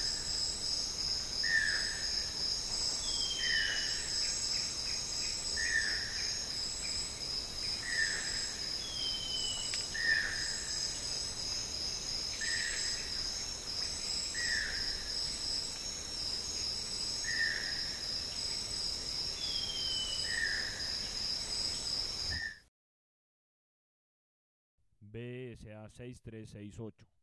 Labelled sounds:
Collared Gnatwren (Microbates collaris)